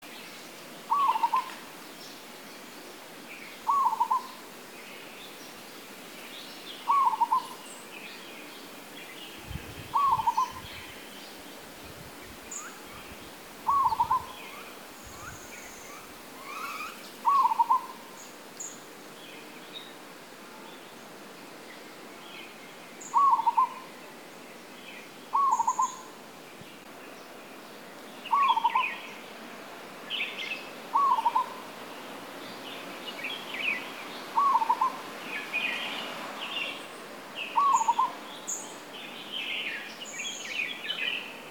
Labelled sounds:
Zebra Dove (Geopelia striata)
- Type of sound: song
- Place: Port Louis, Port Louis, Port Louis, Mauritius
- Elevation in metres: 280
- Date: 2014-10-17 08:00